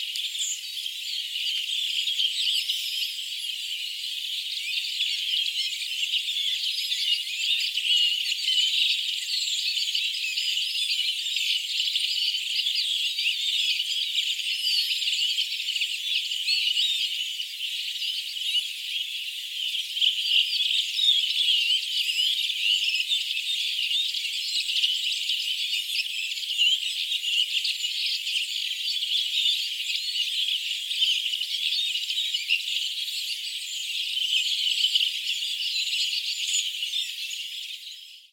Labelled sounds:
Redwing (Turdus iliacus)